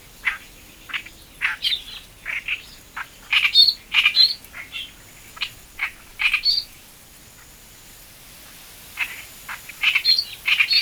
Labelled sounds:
Clamorous Reed Warbler (Acrocephalus stentoreus)
- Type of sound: song